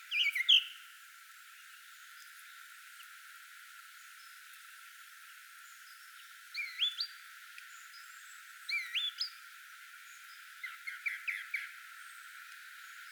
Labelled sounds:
Song Thrush (Turdus philomelos)
- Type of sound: song